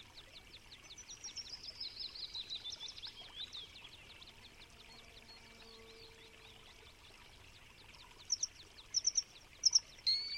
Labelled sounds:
Bluethroat (Luscinia svecica)
- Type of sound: song